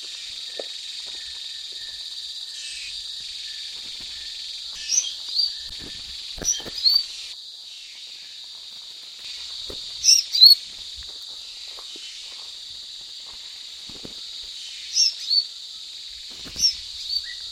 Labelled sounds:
Red-throated Sunbird (Anthreptes rhodolaemus)
- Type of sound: call